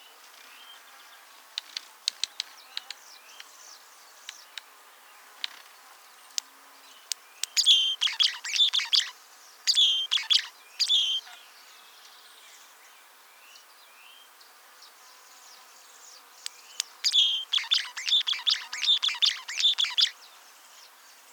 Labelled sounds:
Spot-throated Hummingbird (Thaumasius taczanowskii)
- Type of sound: song